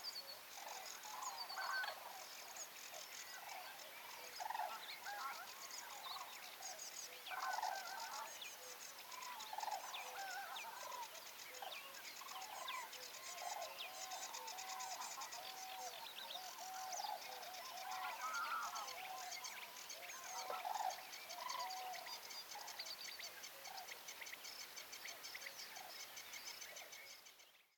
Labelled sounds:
Common Crane (Grus grus)
- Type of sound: call